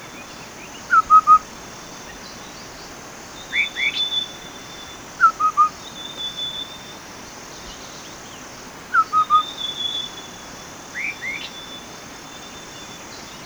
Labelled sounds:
Streak-breasted Scimitar Babbler (Pomatorhinus ruficollis)